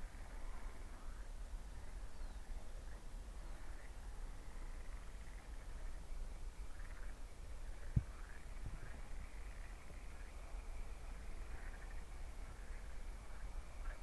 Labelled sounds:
Baillon's Crake (Zapornia pusilla)